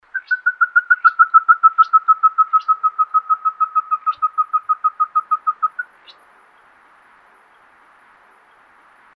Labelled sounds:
Pacific Pygmy Owl (Glaucidium peruanum)
- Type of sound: song
- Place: San Marcos, Peru
- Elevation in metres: 2400
- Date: 2010-12-17